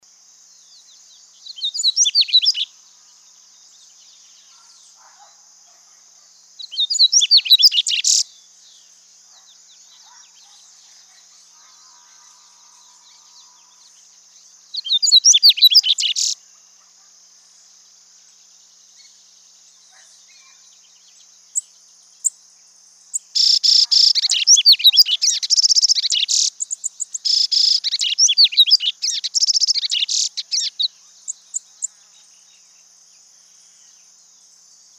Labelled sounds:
Double-collared Seedeater (Sporophila caerulescens)
- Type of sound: song
- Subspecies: caerulescens
- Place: Brazil Cunha. Sítio Paraitinga, Brazil
- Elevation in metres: 780
- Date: 2002-12-31 07:14